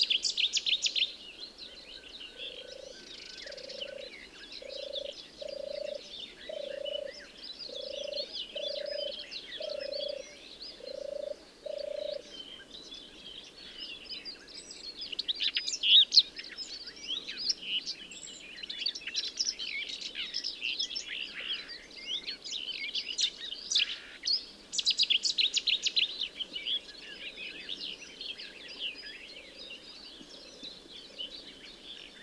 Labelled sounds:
European Turtle Dove (Streptopelia turtur)
- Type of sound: song
- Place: Frossay, Loire-Atlantique, Pays de la Loire, France
- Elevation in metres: 0
- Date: 2017-06-04 08:19